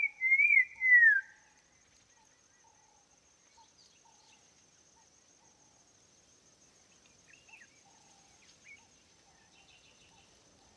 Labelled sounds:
Black-crowned Tchagra (Tchagra senegalus)
- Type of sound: song